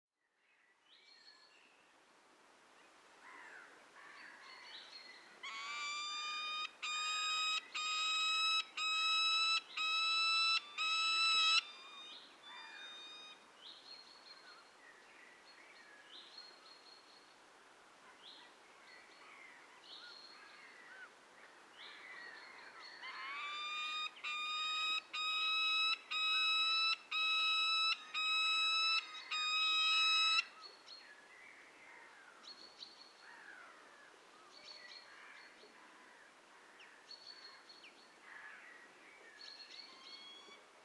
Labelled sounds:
Peregrine Falcon (Falco peregrinus)
- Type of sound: alarm call
- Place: Västra Götalands län, Sweden
- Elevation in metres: 110
- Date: 2015-04-11 05:59
- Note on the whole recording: Alarm from a par on breeding place